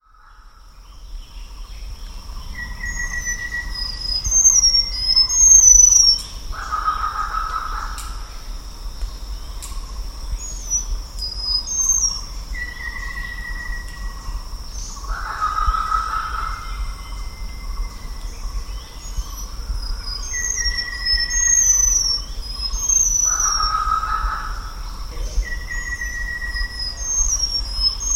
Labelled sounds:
Rufous-browed Flycatcher (Anthipes solitaris)
- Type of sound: song
- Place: Kaeng Krachan National Park, KM 26-29, Phetchaburi, Thailand
- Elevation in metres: 900
- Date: 2015-03-30 14:30
- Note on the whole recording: Grey Peacock Pheasant and Golden Babbler in the background